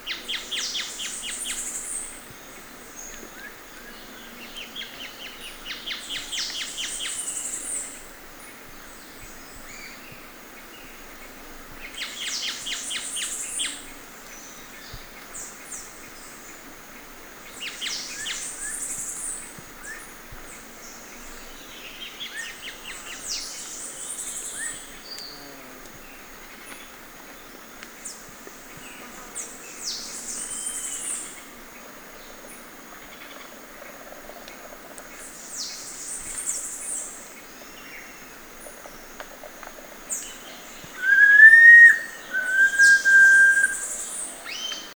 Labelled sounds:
Eastern Striolated Puffbird (Nystalus striolatus)
- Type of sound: canto